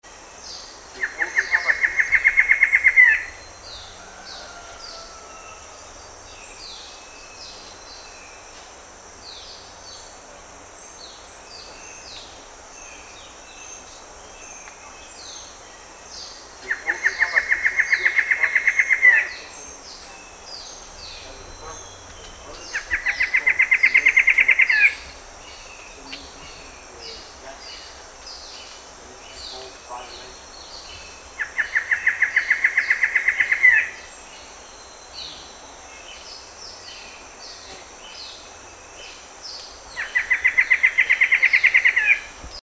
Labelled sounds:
Black-hooded Antshrike (Thamnophilus bridgesi)
- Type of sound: song
- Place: Bosque del Rio Tigre Lodge, Osa Peninsula, Costa Rica
- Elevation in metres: 100
- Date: 2012-07-02
- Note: two birds moving through the understory